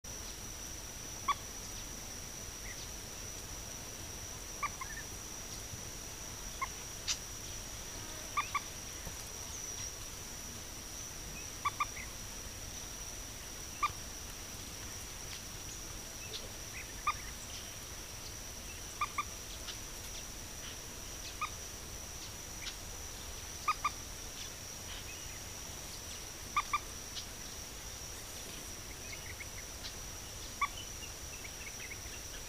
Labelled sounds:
Common Moorhen (Gallinula chloropus)
- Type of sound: call
- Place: brazo del este, sevilla, andalucía, Spain
- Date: 2016-08-13
- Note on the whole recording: Madre llamando a sus crías. Grabado en un gran tarajal cerca de campos de arroz. El área consiste en una serie de canales en su mayor parte cubiertos de vegetación palustre que irrigan los campos de arroz de la zona. también queda algún almajar y valdío